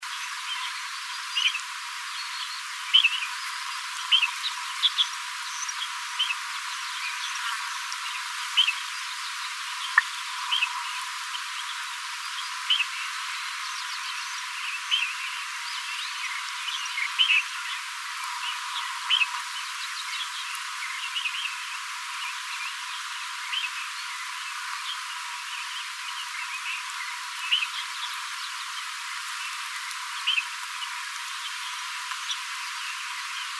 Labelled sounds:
Russet Bush Warbler (Locustella mandelli)
- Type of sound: song
- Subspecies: melanorhyncha
- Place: Hong Kong, Tai Mo Shan, Tsuen Wan District, New Territories, China
- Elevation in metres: 700
- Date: 2016-05-22 13:00